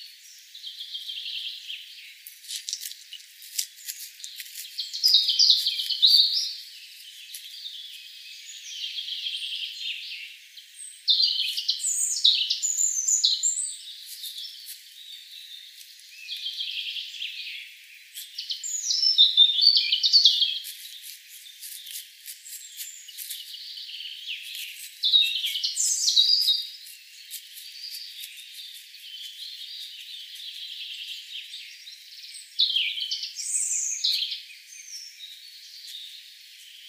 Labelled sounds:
European Robin (Erithacus rubecula)
- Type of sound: song